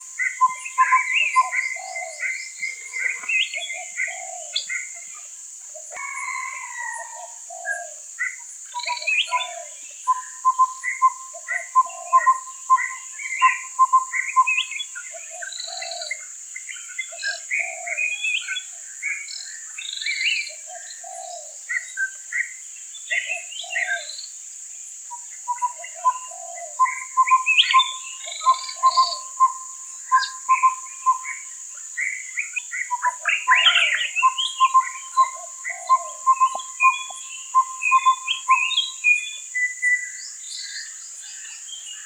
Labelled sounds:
Collared Owlet (Taenioptynx brodiei)
- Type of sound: song
- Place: Kaeng Krachen National Park, Khao Pakarang, KM 7-12, Phetchaburi, Thailand
- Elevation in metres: 340
- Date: 2021-02-16 07:00